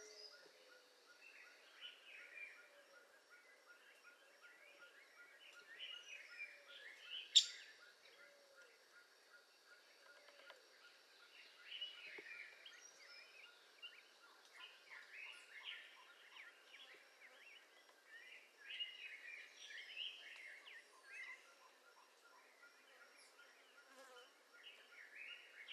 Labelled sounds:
Ladder-backed Woodpecker (Dryobates scalaris)
- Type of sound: call